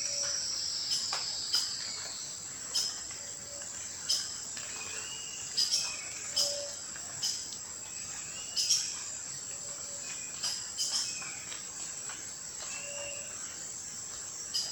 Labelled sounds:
Blue-black Grosbeak (Cyanoloxia cyanoides)
- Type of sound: call